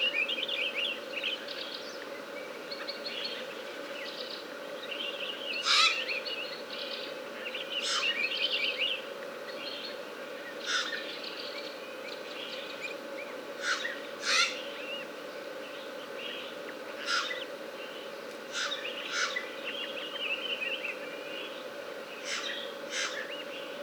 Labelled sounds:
Black-billed Magpie (Pica hudsonia)
- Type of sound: call